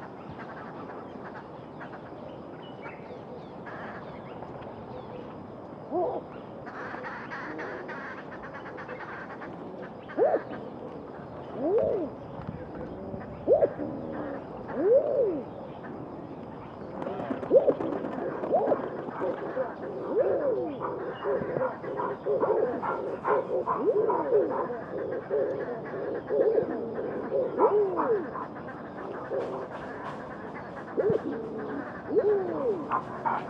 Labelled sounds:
Speckled Pigeon (Columba guinea)
- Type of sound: call